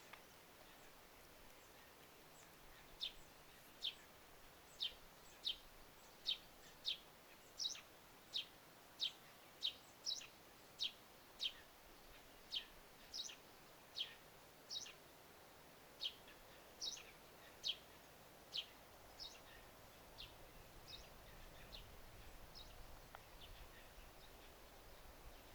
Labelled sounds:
Eurasian Tree Sparrow (Passer montanus)
- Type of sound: call
- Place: Marjal dels Moros (Sagunt), Valencia, Comunidad Valenciana, Spain
- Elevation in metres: 0
- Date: 2020-06-03 10:20
- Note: Reclamando desde un pino en un entorno de balsas atificiales rodeadas de vegetación. Sin editar